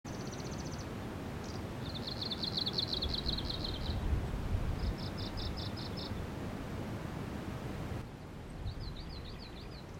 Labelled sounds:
Kamchatka Leaf Warbler (Phylloscopus examinandus)
- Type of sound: song
- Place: Gorod Yuzhno-Sakhalinsk, Sakhalinskaya oblast', Russian Federation
- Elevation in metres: 800
- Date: 2013-07-26 21:00